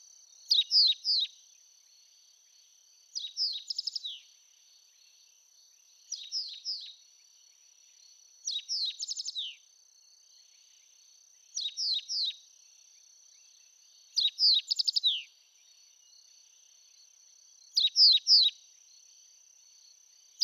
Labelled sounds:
Yellow-eyed Junco (Junco phaeonotus)
- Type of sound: song